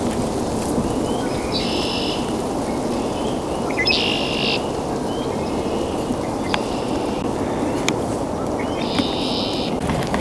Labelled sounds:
Red-winged Blackbird (Agelaius phoeniceus)
- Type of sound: alarm call, call, song
- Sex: male
- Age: adult
- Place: Sainte-Dorothée Woods (near Laval), Laval, Québec, Canada
- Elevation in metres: 40
- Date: 2024-04-17 08:00
- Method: in the hand